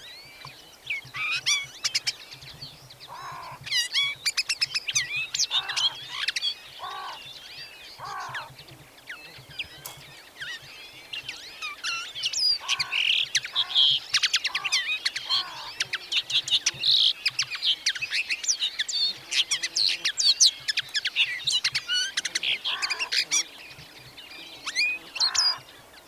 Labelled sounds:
Common Linnet (Linaria cannabina)
- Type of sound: song